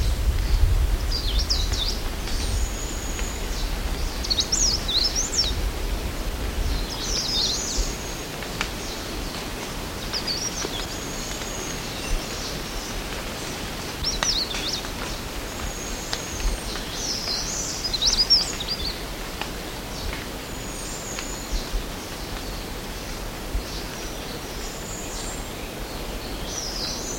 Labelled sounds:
Timor Leaf Warbler (Phylloscopus presbytes)
- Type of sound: song